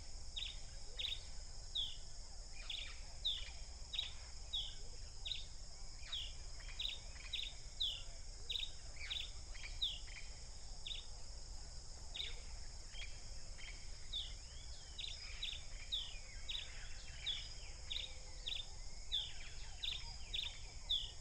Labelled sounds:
Red-shouldered Tanager (Tachyphonus phoenicius)
- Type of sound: song